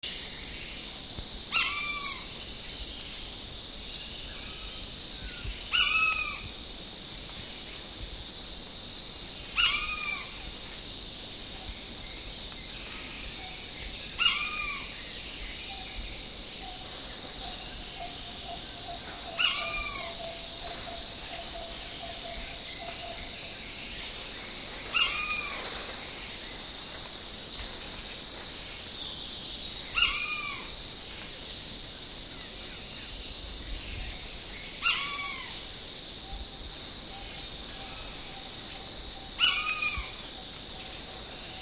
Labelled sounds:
Blue-headed Pitta (Hydrornis baudii)
- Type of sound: song
- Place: Danum Valley Field Centre, Danum Valley, Sabah, Borneo, Malaysia